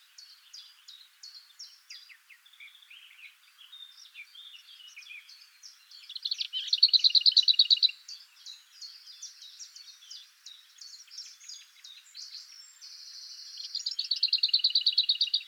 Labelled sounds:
Lesser Whitethroat (Curruca curruca)
- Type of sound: song